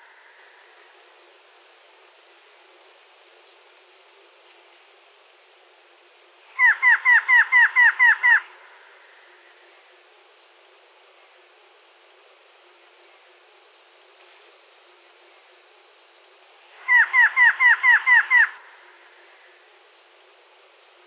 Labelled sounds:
Variable Antshrike (Thamnophilus caerulescens)
- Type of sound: song